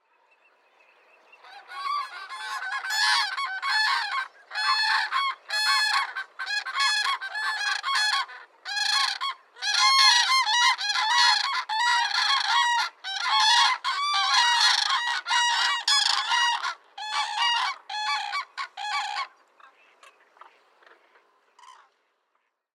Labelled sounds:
Common Crane (Grus grus)
- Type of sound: duet, song, courtship call
- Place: Skåne: Pulken, Sweden
- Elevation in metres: 0
- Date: 2024-04-08 17:00